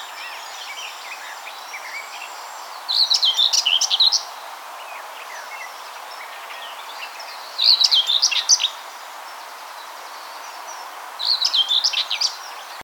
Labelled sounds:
Common Whitethroat (Curruca communis)
- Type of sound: song